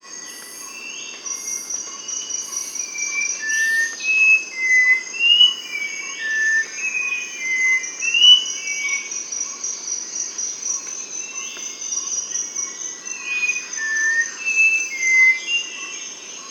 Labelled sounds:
Sooty-capped Babbler (Malacopteron affine)
- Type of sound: song
- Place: Danum Valley Field Centre, Danum Valley, Sabah, Borneo, Malaysia
- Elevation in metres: 160
- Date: 2013-12-30 06:06